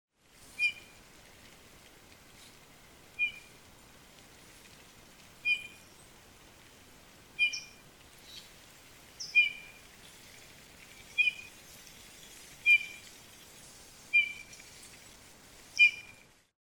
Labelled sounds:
Eurasian Bullfinch (Pyrrhula pyrrhula)
- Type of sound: call
- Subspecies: pyrrhula
- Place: Maarianhamina, Åland, Finland
- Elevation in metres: 0
- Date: 2010-10-25
- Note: Trumpet call. Different bird than XC83648